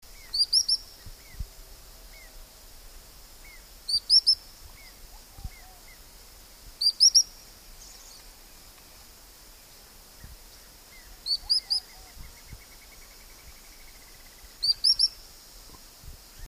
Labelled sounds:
Tropical Kingbird (Tyrannus melancholicus)
- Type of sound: call
- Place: Matraca trail, Inirida, Guainia, Colombia
- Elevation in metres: 100
- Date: 2014-02-01 12:00